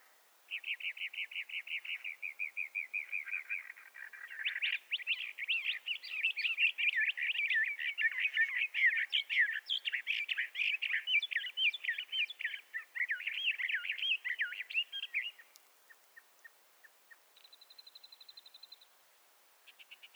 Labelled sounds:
Bendire's Thrasher (Toxostoma bendirei)
- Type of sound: song